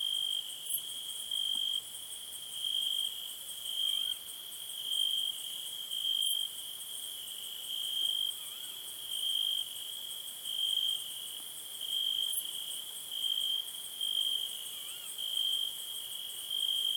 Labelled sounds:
Tawny Owl (Strix aluco)
- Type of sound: song